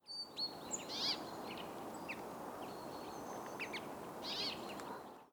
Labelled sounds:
Brambling (Fringilla montifringilla)
- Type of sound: flight call
- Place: Gmina Wyry (near Wyry), Powiat mikołowski, Śląskie, Poland
- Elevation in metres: 260
- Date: 2020-10-22 07:40